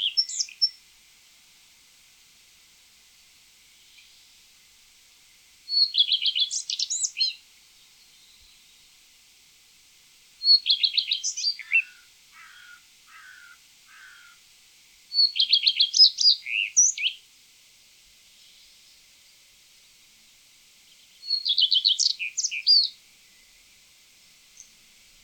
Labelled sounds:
Common Redstart (Phoenicurus phoenicurus)
- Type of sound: song